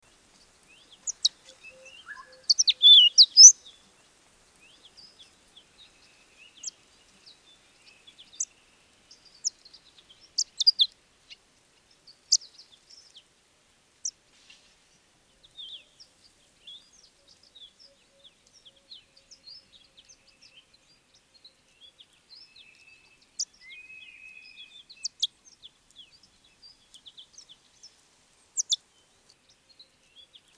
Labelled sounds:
Salvadori's Seedeater (Crithagra xantholaema)
- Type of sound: song
- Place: Sof Omar, Ethiopia
- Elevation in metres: 1200
- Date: 2015-01-01 13:15
- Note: song and calls from a different male bird than in XC210308, in response to playback